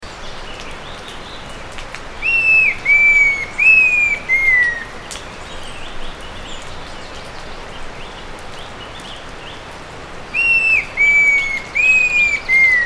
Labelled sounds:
Chinese Babax (Pterorhinus lanceolatus)
- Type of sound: song
- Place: Foping Nature Reserve, Qinling Mountains, Shaanxi, China
- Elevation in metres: 1500
- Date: 2012-05-22 06:00
- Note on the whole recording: bird seen well